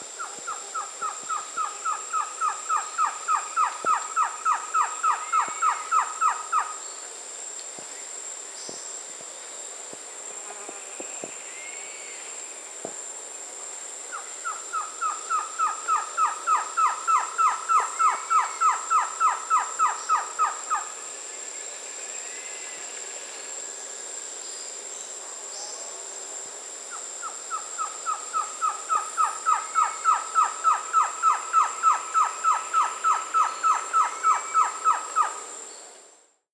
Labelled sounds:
Green-backed Trogon (Trogon viridis)
- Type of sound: song
- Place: Santa Rita, Río Yavarí, Loreto, Peru
- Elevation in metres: 80
- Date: 2019-01-14 08:45